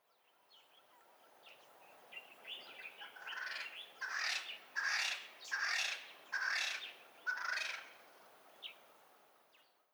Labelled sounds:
Double-spurred Spurfowl (Pternistis bicalcaratus)
- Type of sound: song
- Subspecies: bicalcaratus
- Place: Ngalou, Palmarin, Fatick, Senegal
- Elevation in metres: 5
- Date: 2017-02-19 07:45